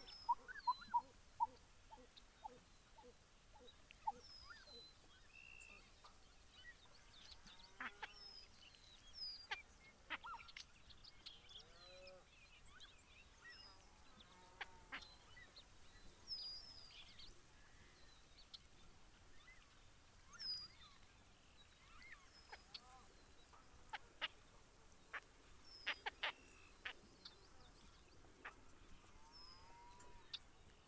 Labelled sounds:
Pied-billed Grebe (Podilymbus podiceps)
- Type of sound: call